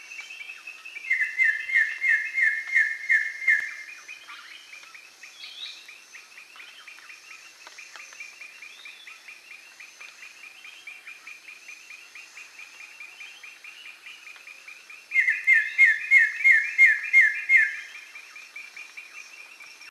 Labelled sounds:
Goeldi's Antbird (Percnostola goeldii)
- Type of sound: song